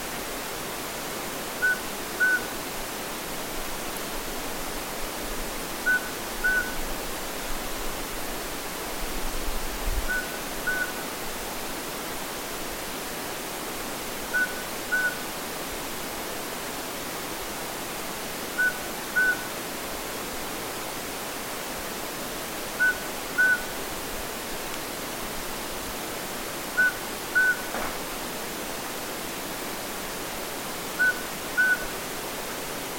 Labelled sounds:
Mountain Scops Owl (Otus spilocephalus)
- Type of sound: song
- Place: Eagles Nest Lama Camp, India
- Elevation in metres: 2350
- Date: 2017-03-02 04:00